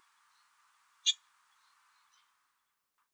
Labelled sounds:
Trumpeter Finch (Bucanetes githagineus)
- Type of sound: flight call
- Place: Cabo de Gata, Almería, Andalucía, Spain
- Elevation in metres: 50
- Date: 2017-04-05 14:00